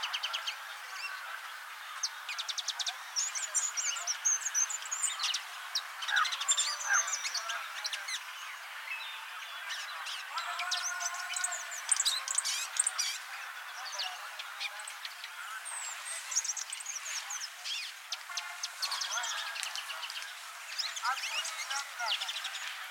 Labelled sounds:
Hunter's Sunbird (Chalcomitra hunteri)
- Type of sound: song